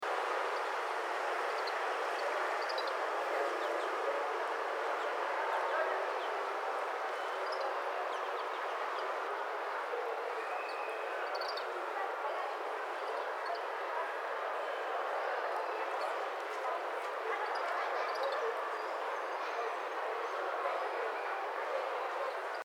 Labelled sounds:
Black-headed Greenfinch (Chloris ambigua)
- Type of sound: call
- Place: Sapa Botanical Gardens, Vietnam
- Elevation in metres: 1200
- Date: 2011-02-25 15:33
- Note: Noise of Sapa town all too present